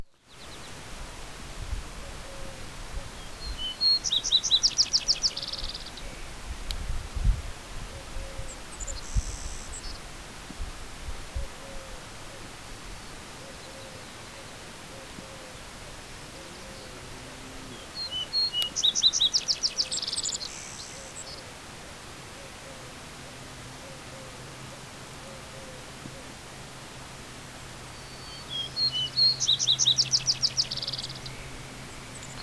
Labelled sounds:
Vesper Sparrow (Pooecetes gramineus)
- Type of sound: song
- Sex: male
- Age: adult
- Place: Powers South Road, Powers, Coos County, Oregon, United States
- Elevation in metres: 120
- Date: 2020-04-13 10:00
- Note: Recorded as video with Nikon 3400 DSLR camera. Converted to mp3 format and amplified with Audacity